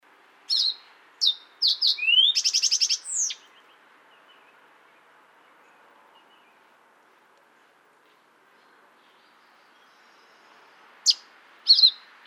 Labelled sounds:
Sooty Fox Sparrow (Passerella unalaschcensis)
- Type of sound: alarm call, song
- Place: Mud Bay Trail, Homer, Alaska, United States
- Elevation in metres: 10
- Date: 2014-05-16 08:40
- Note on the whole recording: Passing hiker elicits alarm call at 0:37